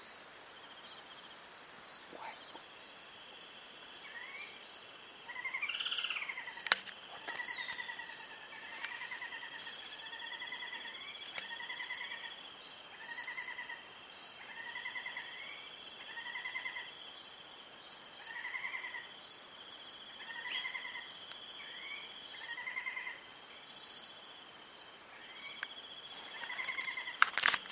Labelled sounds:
White-crowned Tapaculo (Scytalopus atratus)
- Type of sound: call, song
- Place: Amalfi, Antioquia, Colombia
- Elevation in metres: 1500
- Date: 2016-03-12 08:30
- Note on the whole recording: One individual was heard at understory on forest interior within a small forest fragment. Recording distance aprox 10 meters. I want to acknowledge to Diego Calderon for his help with the ID of this recording. Gracias parcero!!